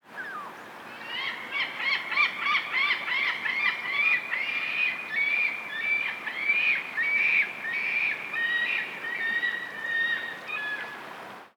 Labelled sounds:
White-tailed Eagle (Haliaeetus albicilla)
- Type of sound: begging call
- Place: Isle of Mull, Scotland, United Kingdom
- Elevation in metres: 30
- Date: 1991-07-31 06:00